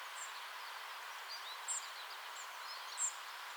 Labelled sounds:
Hawfinch (Coccothraustes coccothraustes)
- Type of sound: call
- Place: Baikal Ringing Station, Tankhoy, Irkutsk, Russian Federation
- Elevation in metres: 440
- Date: 2018-05-17 05:44